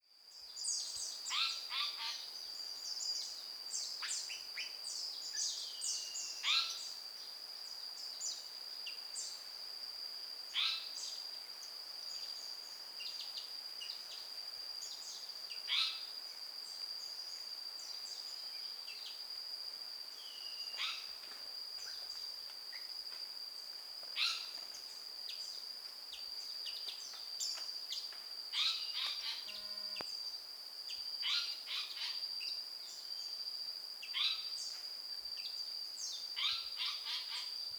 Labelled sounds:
Japanese Paradise Flycatcher (Terpsiphone atrocaudata)
- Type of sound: call
- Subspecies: periophthalmica
- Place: Lanyu, Taitung County, Taiwan Province, Taiwan
- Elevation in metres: 60
- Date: 2017-03-03 12:00